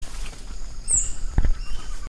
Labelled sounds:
Reddish Hermit (Phaethornis ruber)
- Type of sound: flight call
- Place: Mitu, Vaupes, Colombia
- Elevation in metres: 170
- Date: 2012-01-06 08:00
- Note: Call from a bird flying by